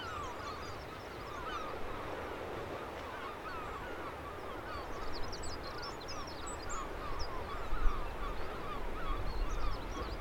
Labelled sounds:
European Herring Gull (Larus argentatus)